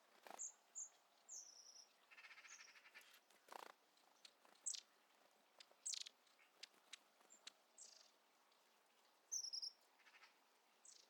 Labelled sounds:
Long-tailed Tit (Aegithalos caudatus)